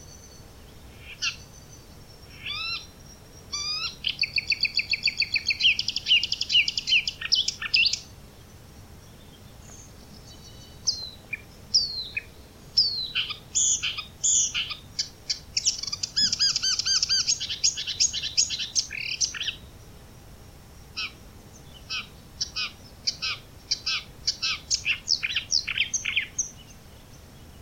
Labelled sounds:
Marsh Warbler (Acrocephalus palustris)
- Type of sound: song